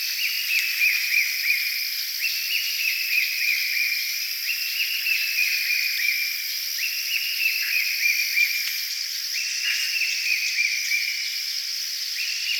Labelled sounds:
Barred Long-tailed Cuckoo (Cercococcyx montanus)
- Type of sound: song